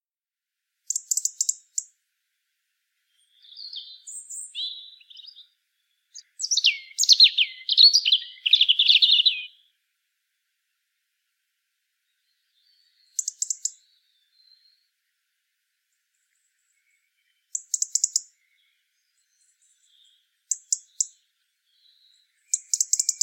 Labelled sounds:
European Robin (Erithacus rubecula)
- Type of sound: call, song
- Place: Essen-Fischlaken, Ruhrgebiet, Nordrhein-Westfalen, Germany
- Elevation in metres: 130
- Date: 2015-03-15 18:37